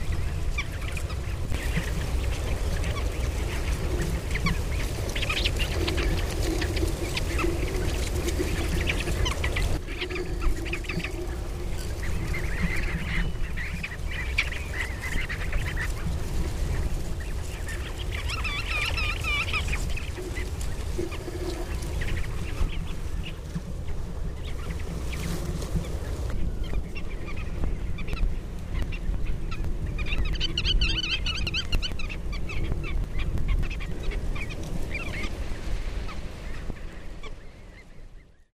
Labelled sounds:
Black-tailed Godwit (Limosa limosa)